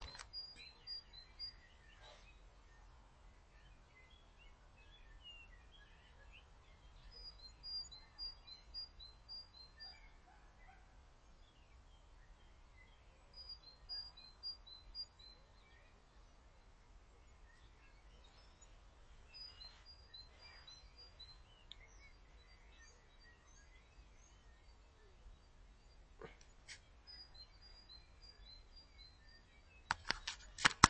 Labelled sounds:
Great Tit (Parus major)
- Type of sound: song
- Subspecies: major
- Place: Gmina Kęty (near Kęty), Powiat oświęcimski, Małopolskie, Poland
- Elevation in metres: 280
- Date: 2021-03-30 18:08